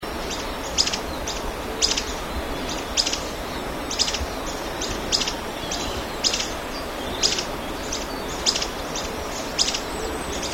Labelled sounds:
White-throated Tyrannulet (Mecocerculus leucophrys)
- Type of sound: dawnsong
- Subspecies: leucophrys
- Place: La Rioja: Intihuasi, 3.4 km NW El Cantadero, Serranía de Velasco, Argentina
- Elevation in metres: 1130
- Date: 2019-10-31 06:15